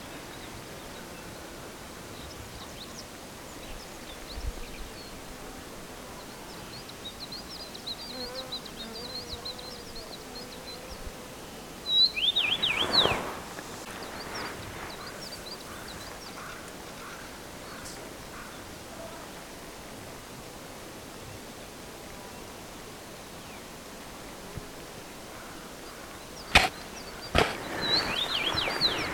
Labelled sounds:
Common Rosefinch (Carpodacus erythrinus)
- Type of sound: song